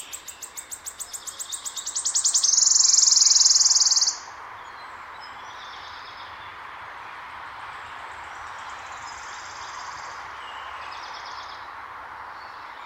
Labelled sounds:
Wood Warbler (Phylloscopus sibilatrix)
- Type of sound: song